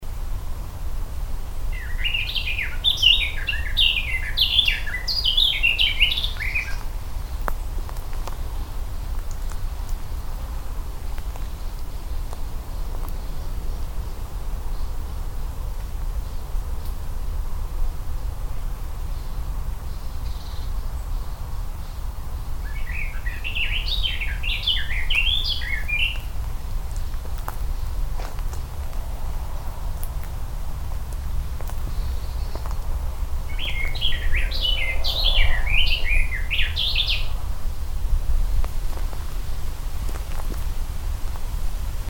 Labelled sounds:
Garden Warbler (Sylvia borin)
- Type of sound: song
- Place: Fairyhill, Denmark
- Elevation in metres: 35
- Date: 2002-07-22
- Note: Rec. ref. R09_0024